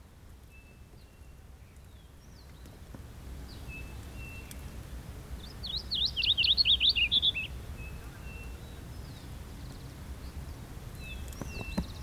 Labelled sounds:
Southern Yellowthroat (Geothlypis velata)
- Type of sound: song
- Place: Victoria, Entre Ríos, Argentina
- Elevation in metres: 10
- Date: 2021-10-30 09:30